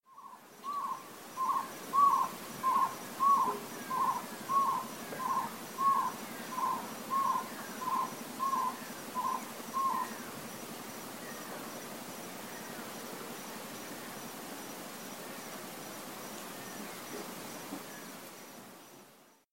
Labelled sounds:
African Barred Owlet (Glaucidium capense)
- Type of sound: call
- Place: Savute, Chobe NP, Botswana
- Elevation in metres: 950
- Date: 2018-09-08 05:30
- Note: No significant filtering. Bird calling at sunrise near dry riverbed in scrub woodland